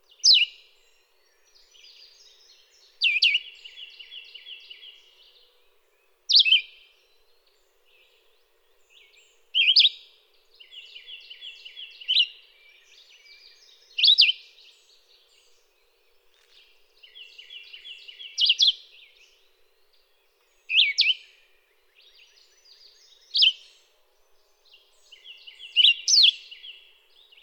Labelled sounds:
Red-eyed Vireo (Vireo olivaceus)
- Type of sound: song